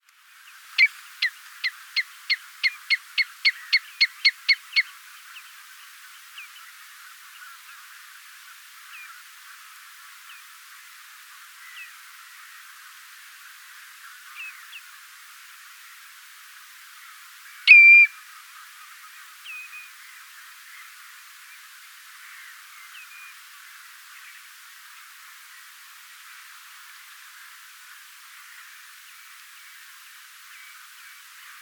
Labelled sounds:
Common Redshank (Tringa totanus)
- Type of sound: call
- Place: Helmsand, Elpersbuettel, Dithmarschen, Germany
- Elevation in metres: 0
- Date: 2011-04-10
- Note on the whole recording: at the rim of the wadden sea